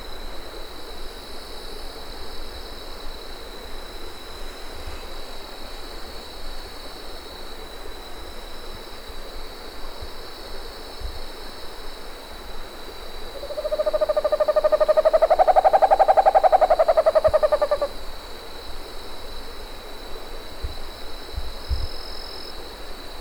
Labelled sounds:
Long-tufted Screech Owl (Megascops sanctaecatarinae)
- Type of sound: song